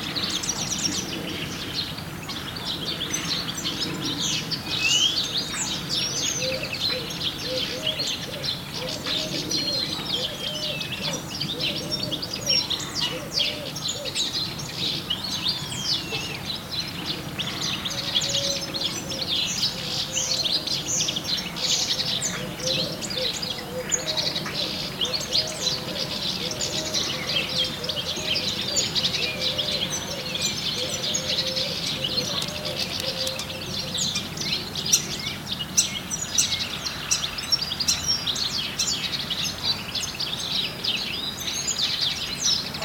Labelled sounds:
Common Starling (Sturnus vulgaris)
- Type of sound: song